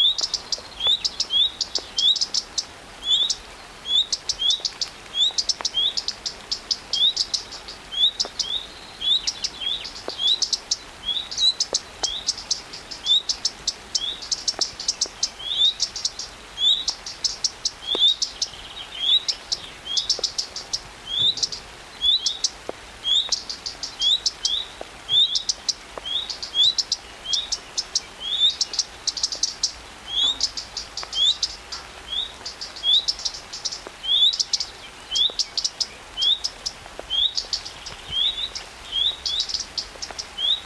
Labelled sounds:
Common Redstart (Phoenicurus phoenicurus)